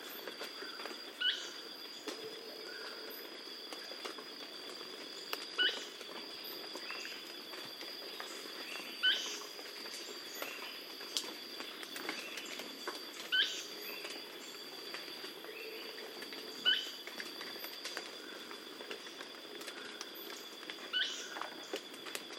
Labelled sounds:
Magdalena Tapaculo (Scytalopus rodriguezi)
- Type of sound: call
- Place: Reinita Cielo Azul ProAves Reserve, Santander, Colombia
- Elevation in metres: 1500
- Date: 2016-12-25 13:30